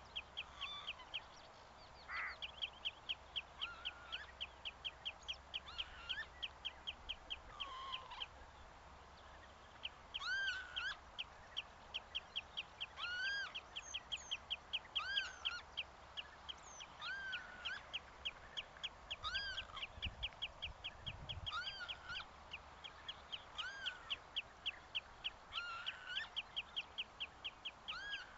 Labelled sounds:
Common Redshank (Tringa totanus)
- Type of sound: alarm call